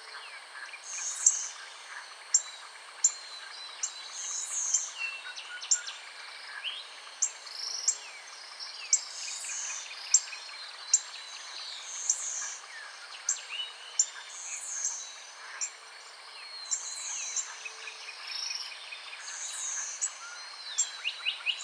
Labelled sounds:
Blue-black Grassquit (Volatinia jacarina)
- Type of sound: song